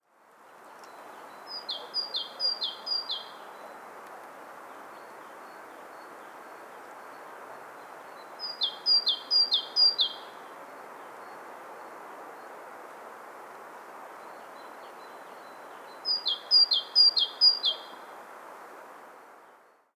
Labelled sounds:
Great Tit (Parus major)
- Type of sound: song
- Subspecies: major
- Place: Mercantour National Park (near Breil-sur-Roya), Alpes-Maritimes, Provence-Alpes-Côte d'Azur, France
- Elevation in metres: 650
- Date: 2015-04-05 12:00
- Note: High pass filter (2500Hz, 6dB)